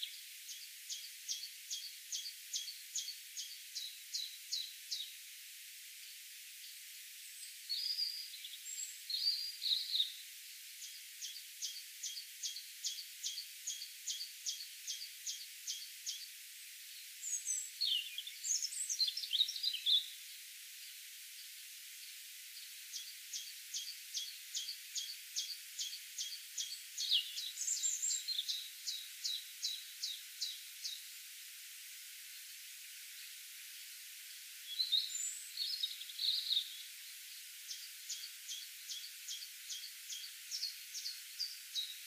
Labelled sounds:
European Robin (Erithacus rubecula)
- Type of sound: song